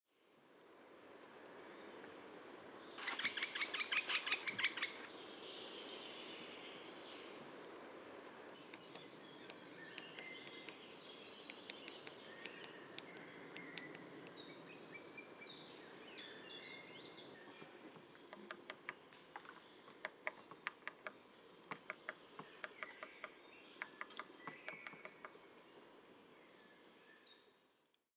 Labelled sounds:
Middle Spotted Woodpecker (Dendrocoptes medius)
- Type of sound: call
- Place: Bialowieza, Poland
- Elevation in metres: 170
- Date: 2016-05-08 09:55